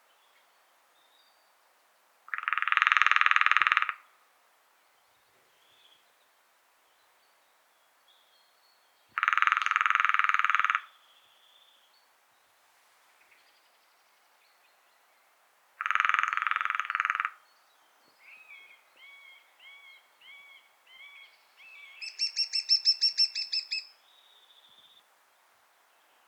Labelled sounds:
Lesser Spotted Woodpecker (Dryobates minor)